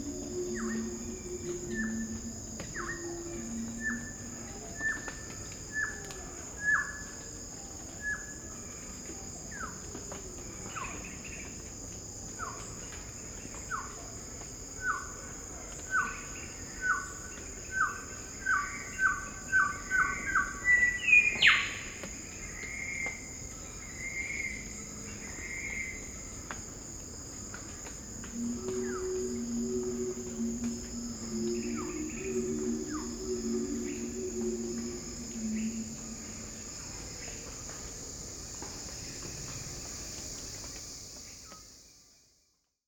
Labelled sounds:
Goliath Coucal (Centropus goliath)
- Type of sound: song
- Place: Weda, Central Halmahera, North Maluku, Indonesia
- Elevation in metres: 80
- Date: 2019-09-01 09:30